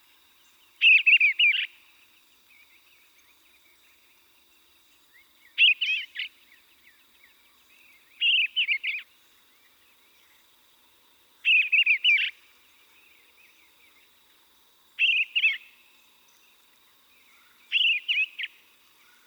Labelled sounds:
Eastern Bluebird (Sialia sialis)